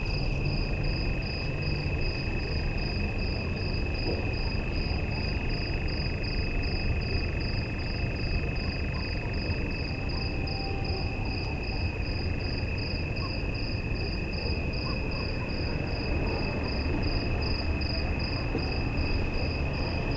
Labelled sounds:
European Nightjar (Caprimulgus europaeus)
- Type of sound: song
- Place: Casale Poggio del Tiglio, Viagrande, Provincia di Catania, Sicilia, Italy
- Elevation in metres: 550
- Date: 2019-07-17 22:42